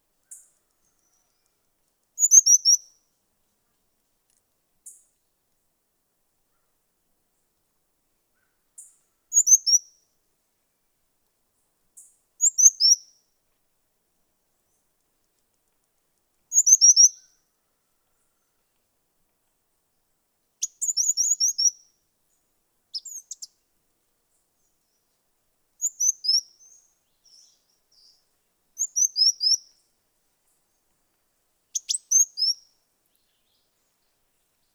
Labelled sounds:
White-winged Tanager (Piranga leucoptera)
- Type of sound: call